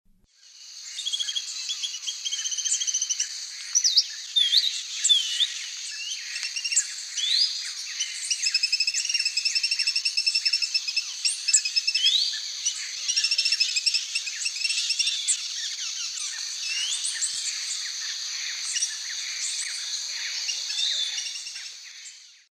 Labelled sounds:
Pink-throated Becard (Pachyramphus minor)
- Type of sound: song
- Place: Orellana: 'Maxus' road km 37 (27 km SSE Pompeya), Ecuador
- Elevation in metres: 275